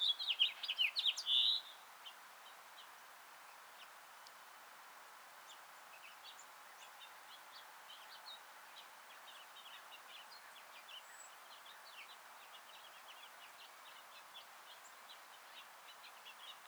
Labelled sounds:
House Finch (Haemorhous mexicanus)
- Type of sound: call, song
- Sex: female, male
- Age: adult
- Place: 2310 North Wygant Street, North Portland, Multnomah County, Oregon, United States
- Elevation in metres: 60
- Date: 2021-04-07 16:02